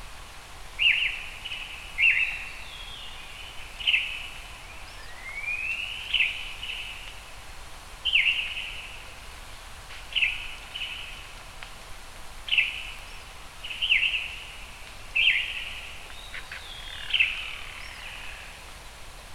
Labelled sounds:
Flame-colored Tanager (Piranga bidentata)
- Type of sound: song